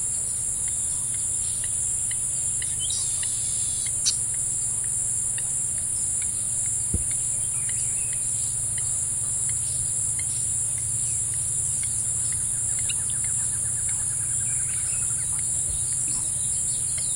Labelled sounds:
Yellow-hooded Blackbird (Chrysomus icterocephalus)